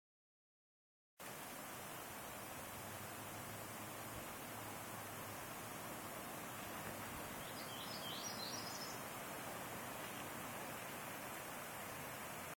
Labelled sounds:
Hermit Warbler (Setophaga occidentalis)
- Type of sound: song
- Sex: male
- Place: Guerneville, Sonoma County, California, United States
- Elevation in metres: 110
- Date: 2018-04-24 14:00
- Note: No modification of recording. In redwood/douglas fir forest, near canopy. Individual singing about every 15 seconds for several minutes. Adult male plumage. Sunny in low 60s